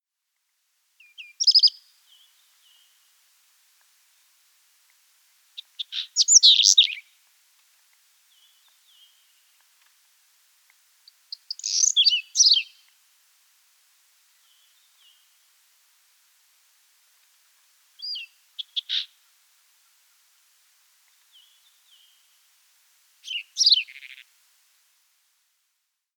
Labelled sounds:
Whinchat (Saxicola rubetra)
- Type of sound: song
- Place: Dønna, Nordland, Norway
- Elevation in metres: 240
- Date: 2015-05-19 22:00